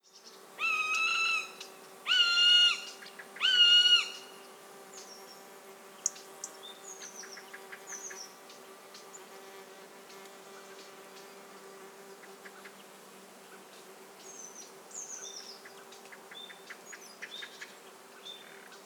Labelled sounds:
Common Buzzard (Buteo buteo)
- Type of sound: begging call
- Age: juvenile
- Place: Mélagues, Aveyron, Occitanie, France
- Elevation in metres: 900
- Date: 2020-07-19 06:55
- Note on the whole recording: Same bird as XC579720 and XC579874. High-pass filtered (500Hz, 6dB)